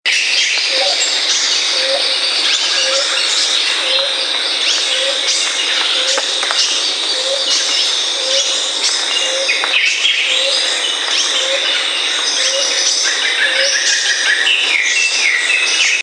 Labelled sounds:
Bare-cheeked Trogon (Apaloderma aequatoriale)
- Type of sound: song
- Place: Rhoko Forest (Cercopan), Iko Esai, Cross River., Nigeria
- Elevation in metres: 150
- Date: 2015-04-04 09:30